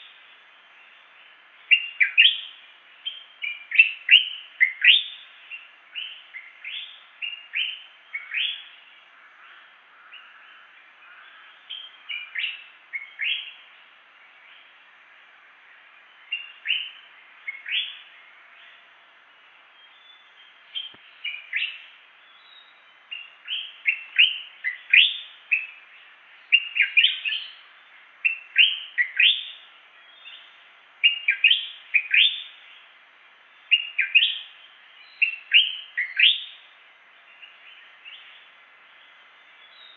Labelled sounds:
Common Bulbul (Pycnonotus barbatus)
- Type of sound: song